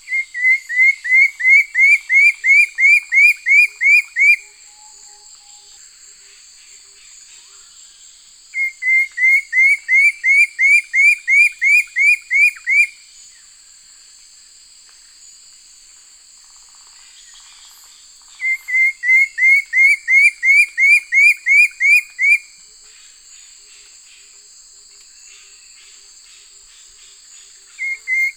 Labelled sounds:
Fulvous Antshrike (Frederickena fulva)
- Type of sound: song